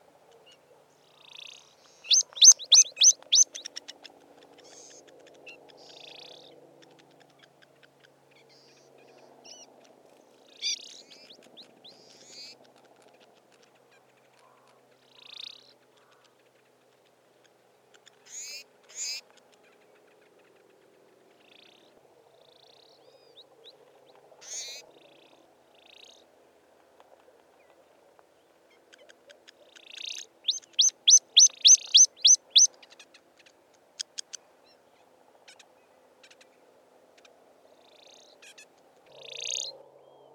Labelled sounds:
Wailing Cisticola (Cisticola lais)
- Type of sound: call, song
- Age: adult
- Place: Makana Local Municipality (near Grahamstown), Western District, Eastern Cape, South Africa
- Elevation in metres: 700
- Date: 2021-03-09 08:00
- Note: Several birds calling from grasslands on a mountain slope early in the morning in late summer